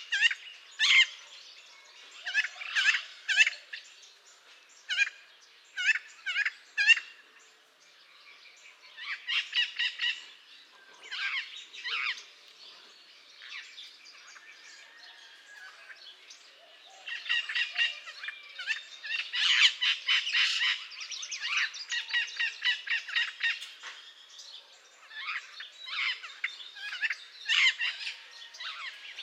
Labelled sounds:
White-fronted Amazon (Amazona albifrons)
- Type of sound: call